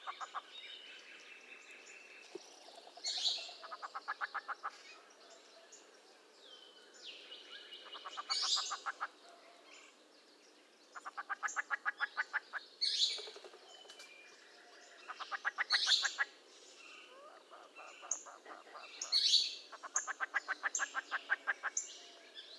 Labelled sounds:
Elegant Trogon (Trogon elegans)